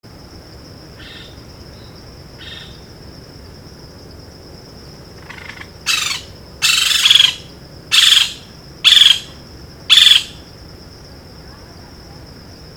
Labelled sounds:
Hoffmann's Woodpecker (Melanerpes hoffmannii)
- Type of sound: call
- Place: Chomes, Puntarenas, Costa Rica
- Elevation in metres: 0
- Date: 2017-01-24 10:00